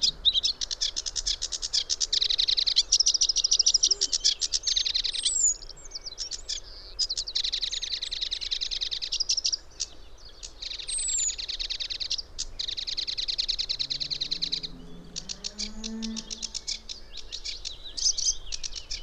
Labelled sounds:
Sedge Warbler (Acrocephalus schoenobaenus)